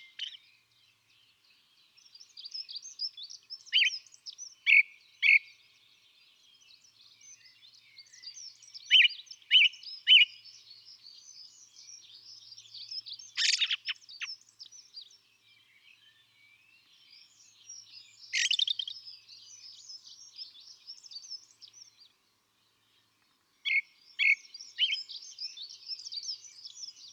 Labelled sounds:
Ring Ouzel (Turdus torquatus)